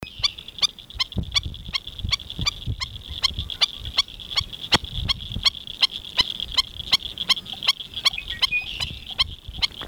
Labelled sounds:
Black-necked Stilt (Himantopus mexicanus)
- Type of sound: call
- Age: adult
- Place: Hough Township (near Matthews), New Madrid County, Missouri, United States
- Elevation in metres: 90
- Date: 2019-05-22 19:00